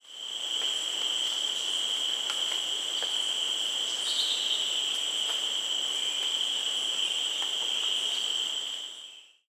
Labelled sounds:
Olivaceous Flatbill (Rhynchocyclus olivaceus)
- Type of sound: song
- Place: Roura, crique Nancibo, French Guiana
- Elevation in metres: 40
- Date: 2021-05-08 11:00